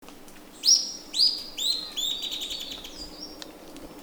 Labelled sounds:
Olivaceous Woodcreeper (Sittasomus griseicapillus)
- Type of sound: song
- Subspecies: sylviellus
- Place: Monte Alegre, Telêmaco Borba, Paraná, Brazil
- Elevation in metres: 850
- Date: 2013-07-11 07:00